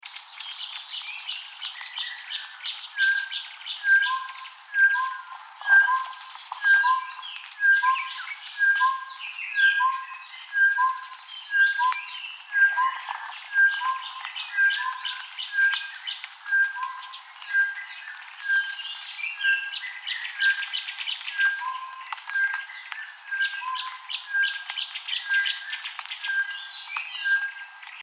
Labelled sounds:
Tropical Boubou (Laniarius major)
- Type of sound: song
- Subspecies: ambiguus
- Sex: female, male
- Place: Bama Forest, Kikuyu, Kenya
- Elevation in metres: 2100
- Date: 2015-10-23 10:15